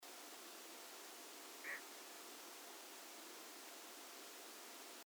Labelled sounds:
Little Bittern (Ixobrychus minutus)
- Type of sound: call, flight call, nocturnal flight call
- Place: Mookerhei, Mook en Middelaar, Limburg, Netherlands
- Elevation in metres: 40
- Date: 2020-05-08 03:55